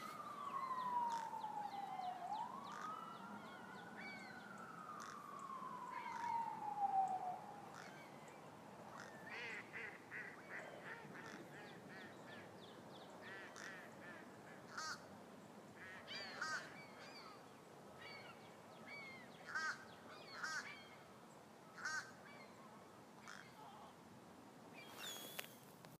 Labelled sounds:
Fish Crow (Corvus ossifragus)
- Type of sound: call
- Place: Pittsburgh, Allegheny County, Pennsylvania, United States
- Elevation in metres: 220
- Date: 2015-02-22 07:38